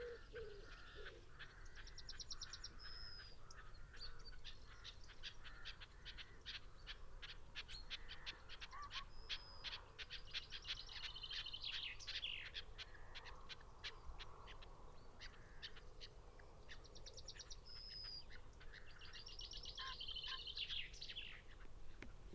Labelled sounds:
Red-legged Partridge (Alectoris rufa)
- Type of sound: call